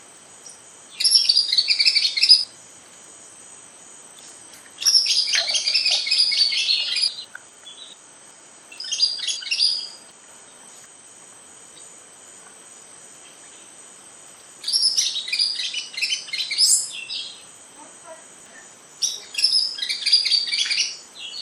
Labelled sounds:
Sulphury Flycatcher (Tyrannopsis sulphurea)
- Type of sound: song
- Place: Presidente Figueiredo, Amazonas, Brazil
- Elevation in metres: 70
- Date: 2019-08-01 16:31